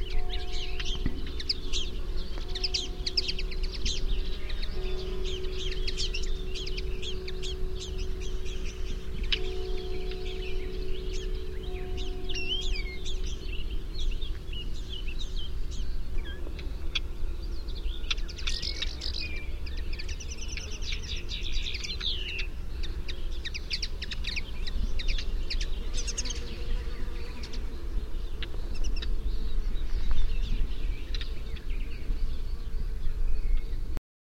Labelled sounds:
Common Linnet (Linaria cannabina)